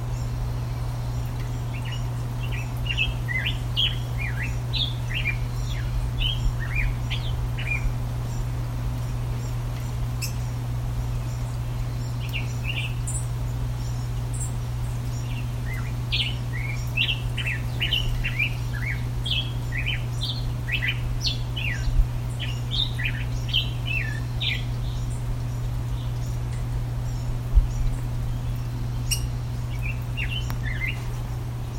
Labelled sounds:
Black-headed Grosbeak (Pheucticus melanocephalus)
- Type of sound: song